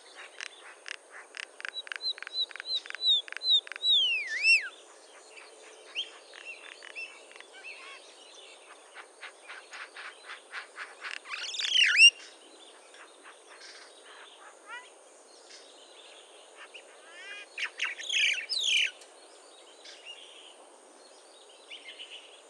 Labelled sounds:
Crested Myna (Acridotheres cristatellus)
- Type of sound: call